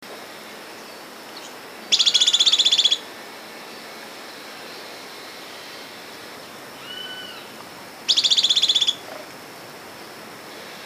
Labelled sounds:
Mottle-cheeked Tyrannulet (Phylloscartes ventralis)
- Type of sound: song
- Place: Parque Natural do Caraça, MG, Brazil
- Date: 2009-03-18